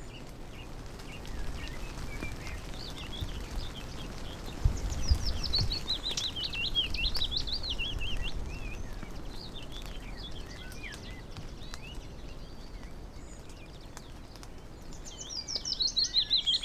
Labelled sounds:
Willow Warbler (Phylloscopus trochilus)
- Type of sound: song